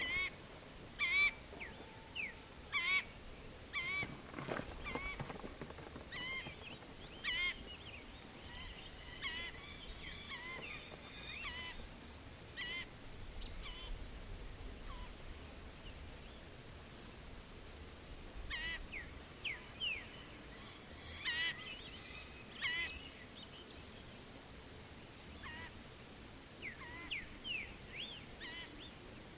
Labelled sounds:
White-tailed Hawk (Geranoaetus albicaudatus)
- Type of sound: call
- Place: La Playa de Belen, ANUC Los Estoraques, Sector Piritama, Norte de Santander, Colombia
- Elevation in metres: 1450
- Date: 2005-06-24 8:12